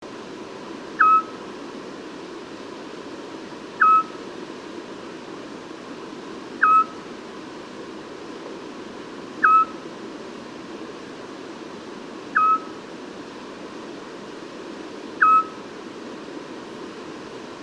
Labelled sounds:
Eurasian Scops Owl (Otus scops)
- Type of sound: song
- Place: Pfynwald VS, Switzerland
- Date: 2007-07-07